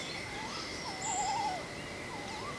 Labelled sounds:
Tawny Owl (Strix aluco)
- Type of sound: song
- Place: Vila Nova de Cacela (near Tavira), Vila Real de Santo António, Faro, Portugal
- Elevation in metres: 0
- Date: 2019-05-04 20:17